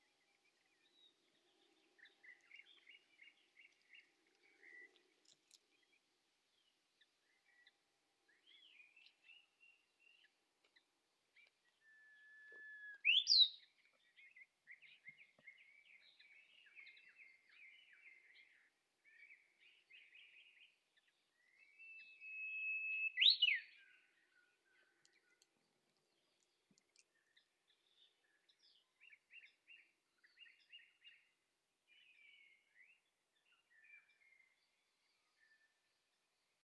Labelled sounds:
Brown-flanked Bush Warbler (Horornis fortipes)
- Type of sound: song